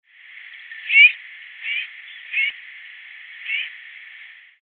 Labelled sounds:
Variable Oriole (Icterus pyrrhopterus)
- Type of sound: song
- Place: Otamendi, Campana, Buenos Aires, Argentina
- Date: 2001-11-21